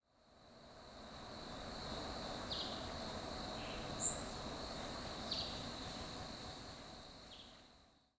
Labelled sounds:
Japanese Thrush (Turdus cardis)
- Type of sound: call
- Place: Tianlin Community, Shanghai, China
- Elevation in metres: 10
- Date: 2022-10-13 05:39